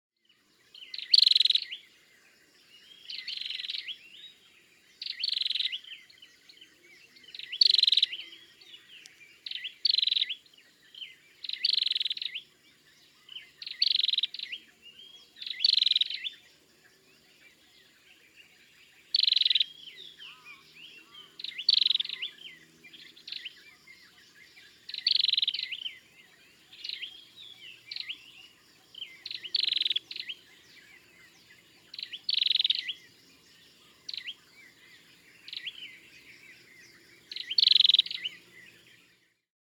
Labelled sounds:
Ashy Tailorbird (Orthotomus ruficeps)
- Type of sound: call, song
- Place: Kuala Selangor, Selangor, Malaysia
- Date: 2014-06-08 08:00